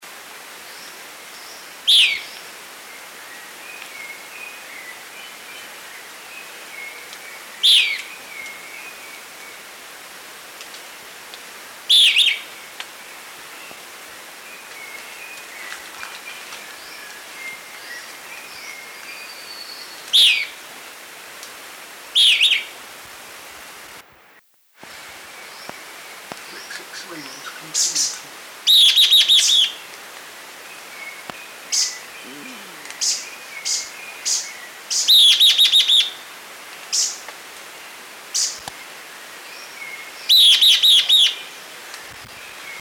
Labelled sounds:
Euler's Flycatcher (Lathrotriccus euleri)
- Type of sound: call, song
- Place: Itatiaia National Park. Rio Maromba trail, Brazil
- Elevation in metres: 1300
- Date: 1996-11-02 09:20